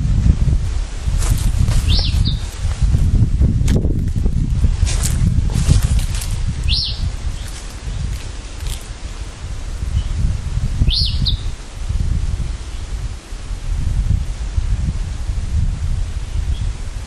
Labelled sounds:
Micronesian Myzomela (Myzomela rubratra)
- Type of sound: song